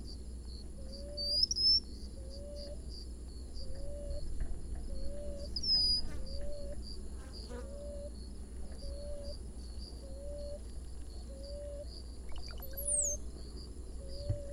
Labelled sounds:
Common Ground Dove (Columbina passerina)
- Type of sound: song